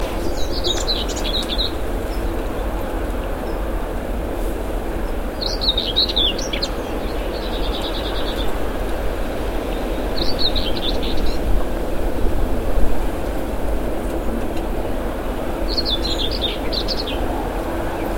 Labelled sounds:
Common Whitethroat (Curruca communis)
- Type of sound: song
- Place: Oostvoornse Meer, Oostvoorne, Zuid-Holland, Netherlands
- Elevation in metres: 0
- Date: 2011-05-01 9:00